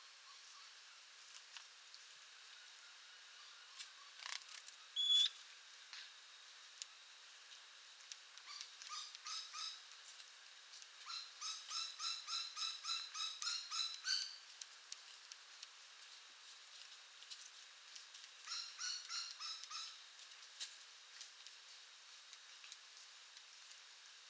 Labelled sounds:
Northern Beardless Tyrannulet (Camptostoma imberbe)